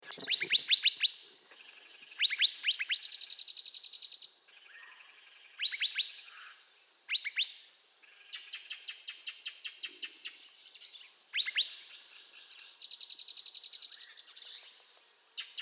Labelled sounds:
Curve-billed Thrasher (Toxostoma curvirostre)
- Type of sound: call
- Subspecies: celsum
- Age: adult
- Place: Leslie Canyon National Wildlife Refuge, Cochise County, Arizona, United States
- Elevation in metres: 1400
- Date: 2022-08-14 06:50
- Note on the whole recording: two individuals, switching from one to the other; probably including the same bird as recorded on my two most recent visits; interval shortened at 1:04 and 1:43, 1:47; calling from an agave stalk; interval shortened at 5:23, at least four birds around